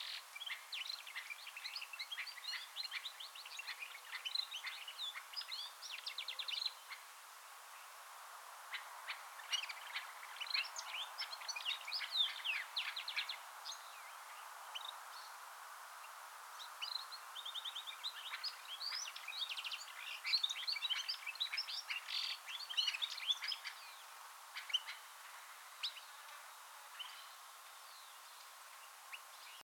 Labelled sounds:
Yemen Linnet (Linaria yemenensis)
- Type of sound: song